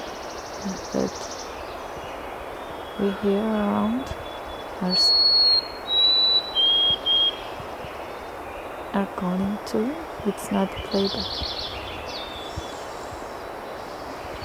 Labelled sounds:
White-throated Sparrow (Zonotrichia albicollis)
- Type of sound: song